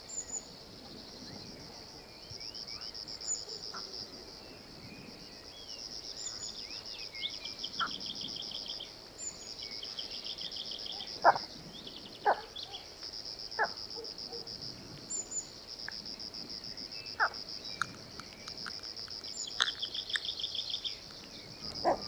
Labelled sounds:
Squacco Heron (Ardeola ralloides)